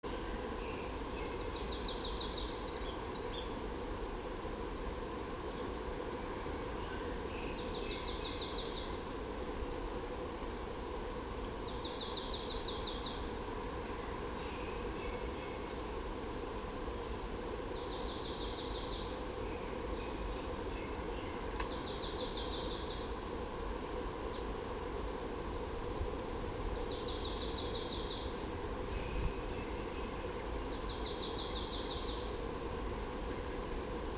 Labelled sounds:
Marsh Tit (Poecile palustris)
- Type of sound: song
- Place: Khasansky District, Primorsky Krai, Russian Federation
- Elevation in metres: 60
- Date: 2016-04-11 07:30